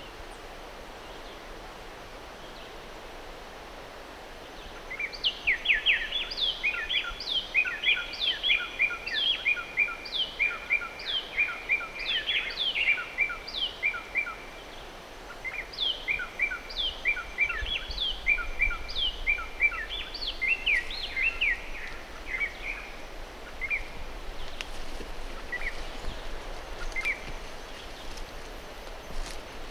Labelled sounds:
Long-billed Wren (Cantorchilus longirostris)